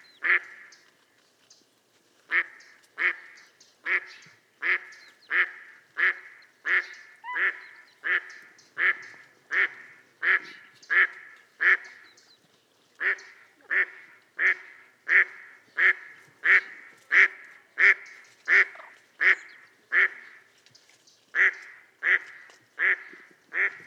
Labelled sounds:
Mexican Duck (Anas diazi)
- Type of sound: call